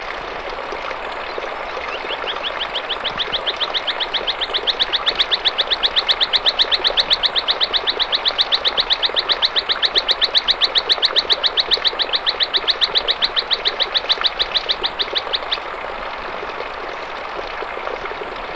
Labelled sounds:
Merida Tapaculo (Scytalopus meridanus)
- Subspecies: meridanus